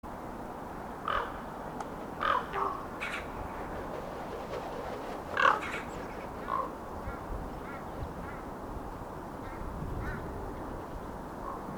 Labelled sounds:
Northern Raven (Corvus corax)
- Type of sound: flight call
- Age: adult
- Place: Cheboksary, Gorod Cheboksary, Chuvashia, Russian Federation
- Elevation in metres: 150
- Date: 2020-04-19 12:00